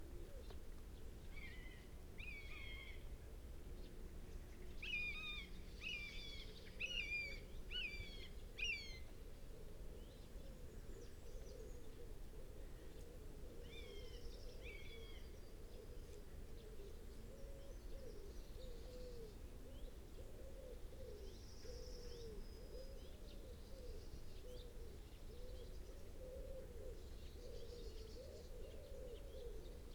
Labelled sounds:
Common Buzzard (Buteo buteo)
- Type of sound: call, flight call
- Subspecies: buteo
- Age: juvenile
- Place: Ryedale District (near West Lutton), North Yorkshire, England, United Kingdom
- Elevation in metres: 100
- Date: 2021-07-27 07:20
- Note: Buzzard call ... not edited ... background noise ... pair of birds